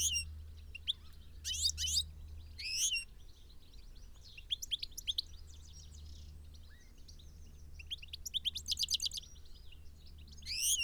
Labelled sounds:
European Goldfinch (Carduelis carduelis)